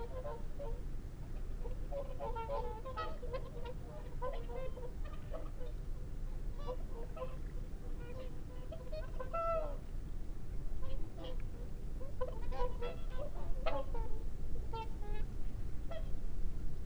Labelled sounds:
Whooper Swan (Cygnus cygnus)